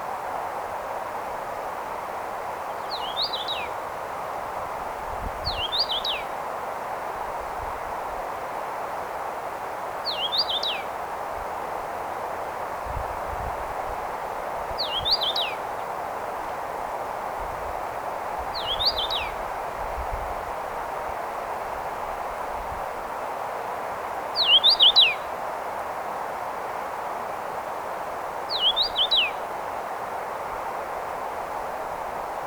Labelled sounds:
Common Rosefinch (Carpodacus erythrinus)
- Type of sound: song